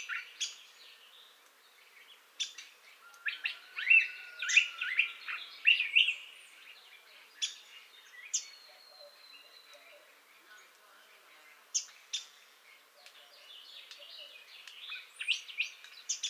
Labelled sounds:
Curve-billed Thrasher (Toxostoma curvirostre)